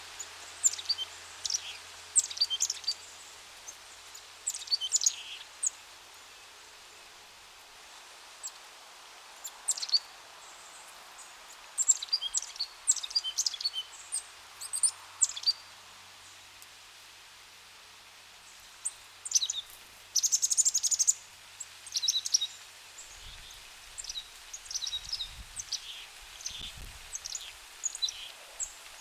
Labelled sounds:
Black-capped Chickadee (Poecile atricapillus)
- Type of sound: call
- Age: adult
- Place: Chimacum, Jefferson County, Washington, United States
- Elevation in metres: 60
- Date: 2020-08-05 10:49
- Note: habitat: residential area with large open grassy spaces as well as thick groupings of tall coniferous and deciduous trees. There were a few chickadees in a 10 foot willow tree foraging